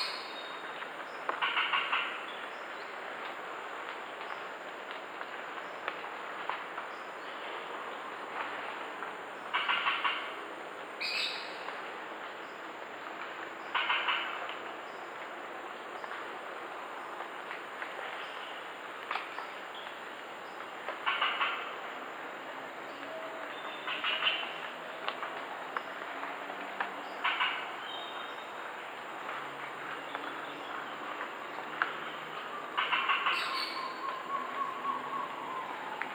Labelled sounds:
Diard's Trogon (Harpactes diardii)
- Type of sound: song